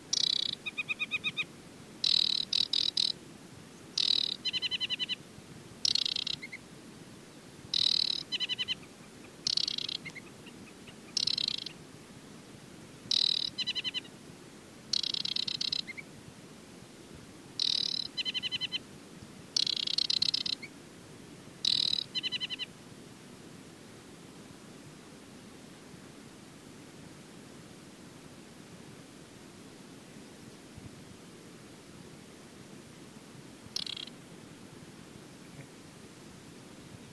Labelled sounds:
Aquatic Warbler (Acrocephalus paludicola)
- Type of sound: song